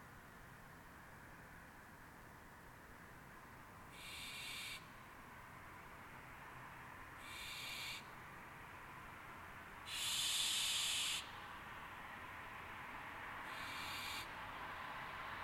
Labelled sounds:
Western Barn Owl (Tyto alba)